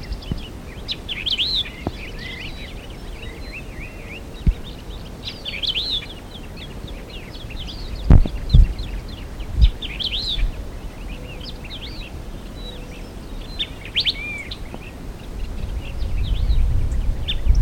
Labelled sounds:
White-eyed Vireo (Vireo griseus)
- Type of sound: song